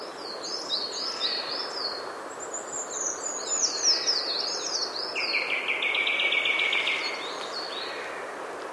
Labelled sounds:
Eurasian Treecreeper (Certhia familiaris)
- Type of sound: song
- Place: Borce, Pyrénées-Atlantiques, Nouvelle-Aquitaine, France
- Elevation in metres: 1600
- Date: 2019-04-19 07:00